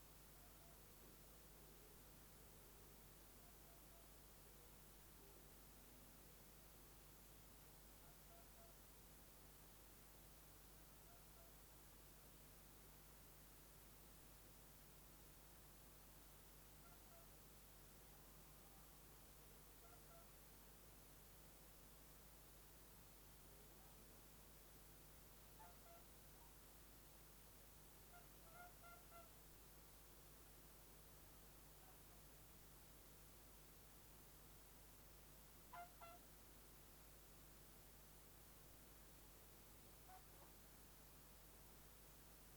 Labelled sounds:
Whooper Swan (Cygnus cygnus)
- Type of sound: nocturnal flight call